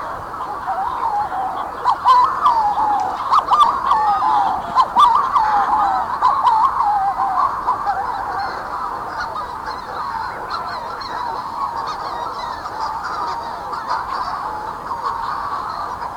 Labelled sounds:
Manx Shearwater (Puffinus puffinus)